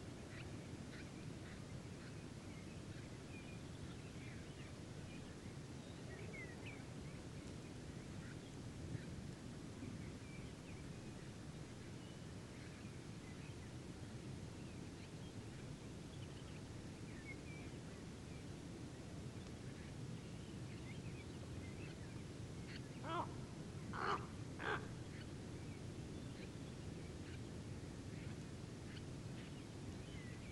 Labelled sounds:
Little Egret (Egretta garzetta)
- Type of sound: flight call